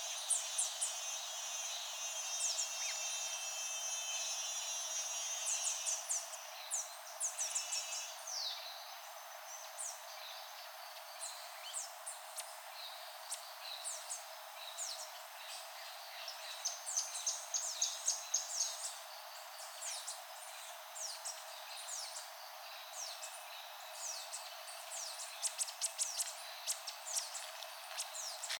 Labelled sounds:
Gilt-edged Tanager (Tangara cyanoventris)
- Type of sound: call, song
- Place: Reserva Biológica do Tinguá, Nova Iguaçu, RJ, Brazil
- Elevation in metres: 750
- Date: 2018-03-03 10:30
- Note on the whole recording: Flock ( 6 birds) foraging in a shrub near the ground. Humid forest